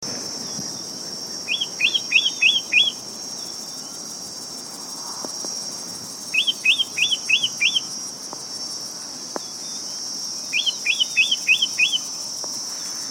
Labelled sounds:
Ashy Tit (Melaniparus cinerascens)
- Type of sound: song
- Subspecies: cinerascens
- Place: Benfontijn Gamereserve, Lejweleputswa, Free State, South Africa
- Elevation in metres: 1200
- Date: 2013-01-21